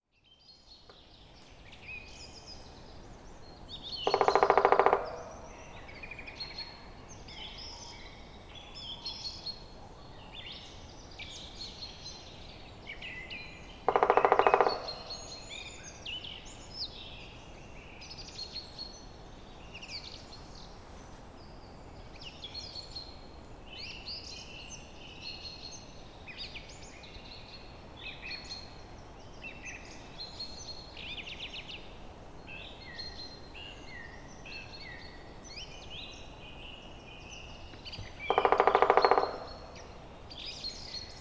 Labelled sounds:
Eurasian Three-toed Woodpecker (Picoides tridactylus)
- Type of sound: drumming
- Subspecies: tridactylus
- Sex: female
- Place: Koitjärve, Kuusalu Parish, Harju maakond, Estonia
- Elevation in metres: 90
- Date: 2021-04-12 07:30
- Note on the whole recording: Unedited. Also another individual on the background few times (male?)